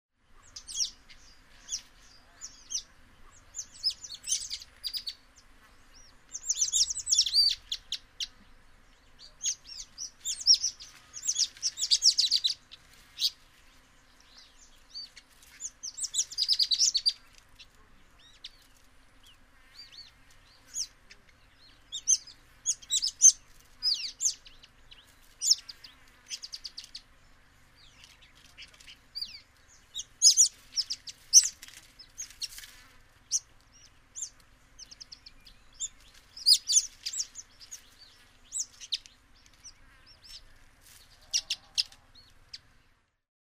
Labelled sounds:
Speckled Mousebird (Colius striatus)
- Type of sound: call
- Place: Masindi farmland, Uganda
- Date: 2022-06-18 16:00